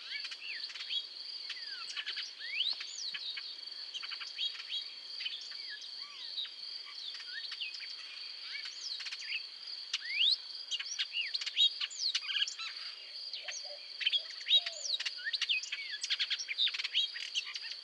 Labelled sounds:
Hooded Oriole (Icterus cucullatus)